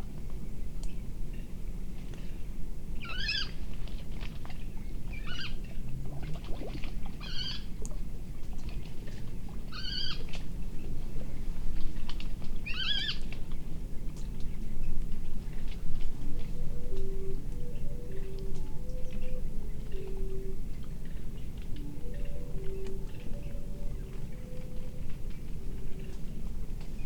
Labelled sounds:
Water Rail (Rallus aquaticus)
- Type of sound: song